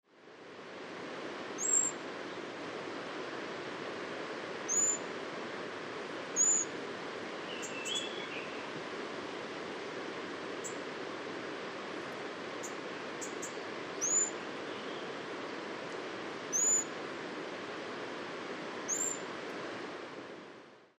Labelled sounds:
Madeira Firecrest (Regulus madeirensis)
- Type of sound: call
- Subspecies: madeirensis
- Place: Nogueira, Parque Natural do Ribeiro Frio, Madeira, Portugal
- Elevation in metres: 500
- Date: 2011-08-28 11:37